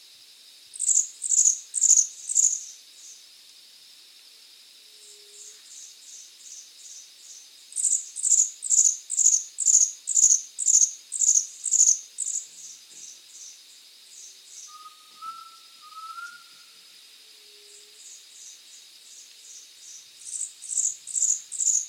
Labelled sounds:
Glittering-throated Emerald (Chionomesa fimbriata)
- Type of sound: dawn song